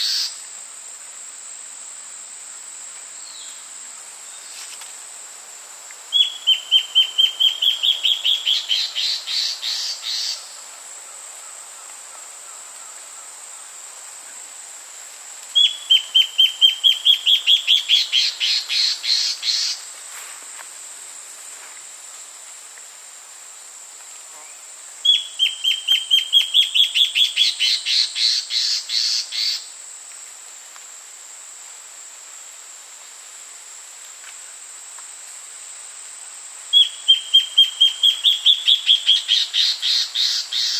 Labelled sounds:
Guianan Warbling Antbird (Hypocnemis cantator)
- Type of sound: song